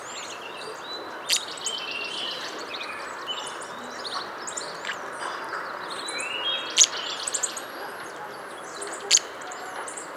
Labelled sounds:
Black-winged Lovebird (Agapornis taranta)
- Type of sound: call
- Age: adult
- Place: Addis Ababa, Ethiopia
- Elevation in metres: 2300
- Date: 2023-05-04 09:30